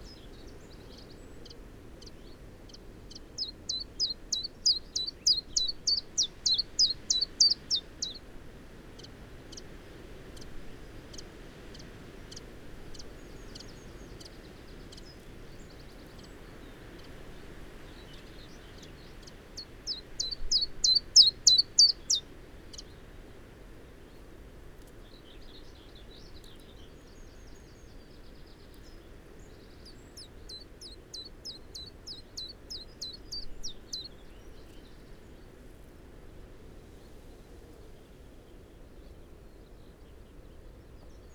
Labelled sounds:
Common Chiffchaff (Phylloscopus collybita)